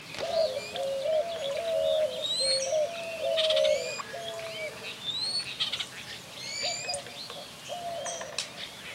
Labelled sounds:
Bronzed Cowbird (Molothrus aeneus)
- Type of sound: song
- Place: Cerro de San Juan, Nayarit 1000 -, Mexico
- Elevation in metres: 1500
- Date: 2002-04-06 10:00